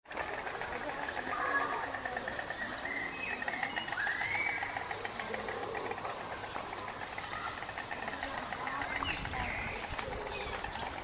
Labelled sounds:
White Stork (Ciconia ciconia)
- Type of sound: bill clapping
- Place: Zoo (near Heidelberg), Karlsruhe, Baden-Württemberg, Germany
- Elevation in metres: 110
- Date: 2019-07-07 15:21